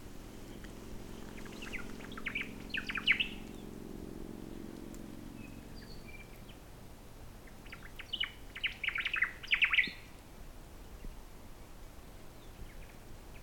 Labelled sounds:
Omao (Myadestes obscurus)
- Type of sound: song
- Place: Kipuka Ainahou, Pu'u O'o Trail, Hawaii County, Hawaii, United States
- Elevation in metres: 1800
- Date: 2015-06-12 07:00